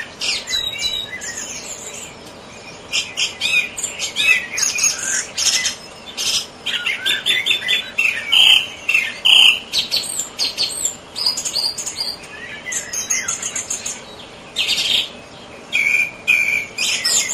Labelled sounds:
Song Thrush (Turdus philomelos)
- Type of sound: song